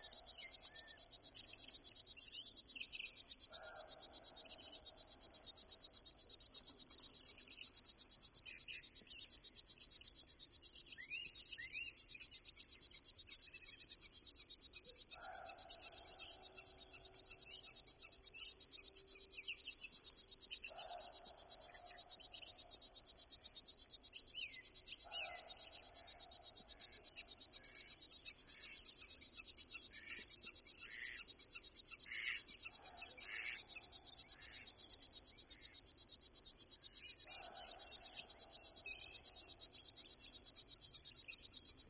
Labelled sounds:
River Warbler (Locustella fluviatilis)
- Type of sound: song